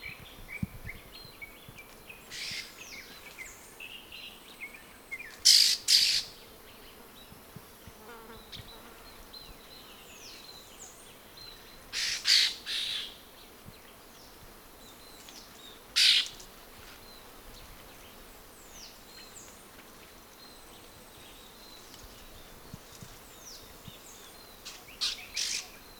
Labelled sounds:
Palmchat (Dulus dominicus)
- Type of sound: alarm call